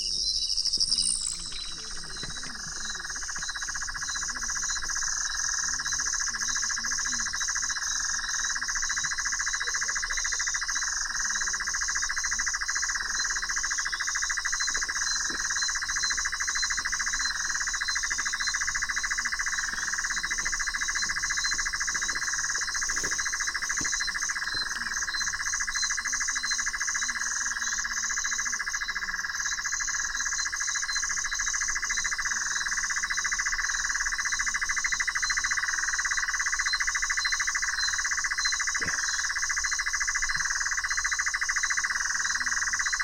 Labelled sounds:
Square-tailed Nightjar (Caprimulgus fossii)
- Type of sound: song
- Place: Queen Elizabeth National Park, Bushenyi, Western Region, Uganda
- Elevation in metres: 950
- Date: 2020-03-09 19:00